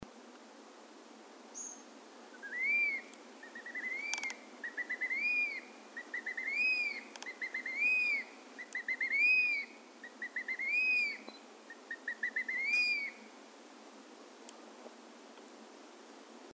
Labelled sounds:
Black Hawk-Eagle (Spizaetus tyrannus)
- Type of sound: song
- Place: Agulhas Negras (Puesto de Avanzada), Planalto, PN Itatiaia, Rio de Janeiro, Brazil
- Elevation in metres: 2115
- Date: 2019-06-14 11:00